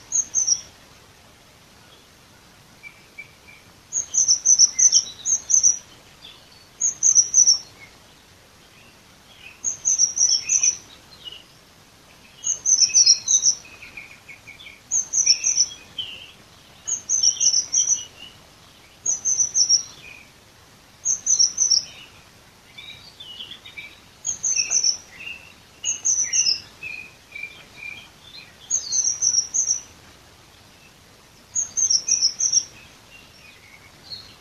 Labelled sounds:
Long-tailed Tit (Aegithalos caudatus)
- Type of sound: alarm call